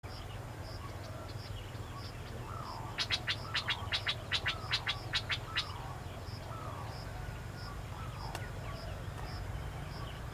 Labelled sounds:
Streak-eared Bulbul (Pycnonotus conradi)
- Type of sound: call
- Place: Tambon Mae Win, อำเภอ แม่วาง, Chang Wat Chiang Mai, Thailand
- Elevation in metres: 420
- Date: 2018-11-18 10:30